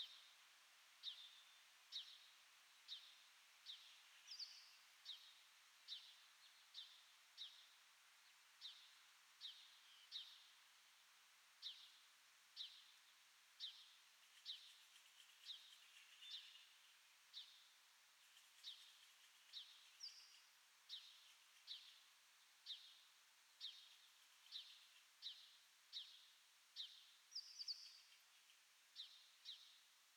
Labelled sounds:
House Sparrow (Passer domesticus)